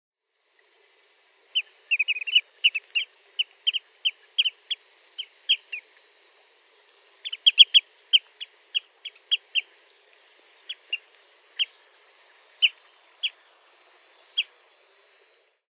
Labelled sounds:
Lesser Yellowlegs (Tringa flavipes)
- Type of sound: flight call
- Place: Biolab Road, Canaveral National Seashore, Brevard County, Florida, United States
- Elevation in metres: 0
- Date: 2013-07-25 12:38
- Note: about four birds flew overhead